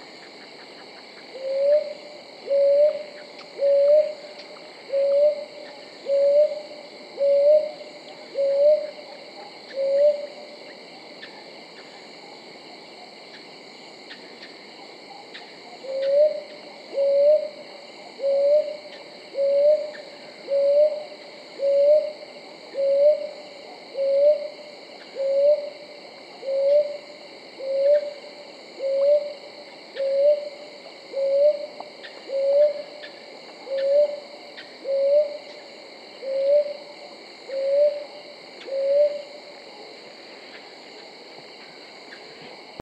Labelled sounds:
Brown Hawk-Owl (Ninox scutulata)
- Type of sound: song